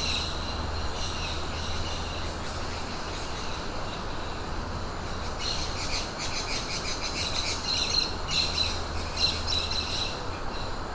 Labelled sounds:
Cobalt-winged Parakeet (Brotogeris cyanoptera)